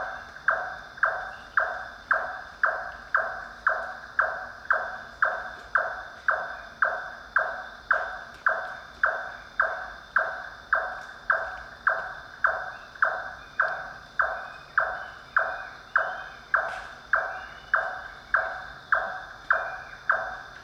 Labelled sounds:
Large-tailed Nightjar (Caprimulgus macrurus)
- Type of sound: song